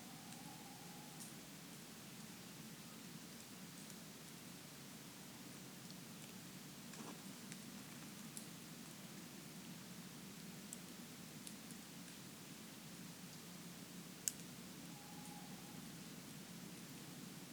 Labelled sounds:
Tawny Owl (Strix aluco)
- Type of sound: song